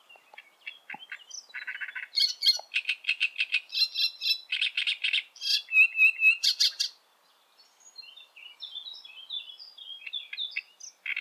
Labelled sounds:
Great Reed Warbler (Acrocephalus arundinaceus)
- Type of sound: song
- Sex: male
- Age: adult
- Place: Gmina Podegrodzie (near Podrzecze), nowosądecki, Małopolskie, Poland
- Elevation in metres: 300
- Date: 2021-05-06 14:00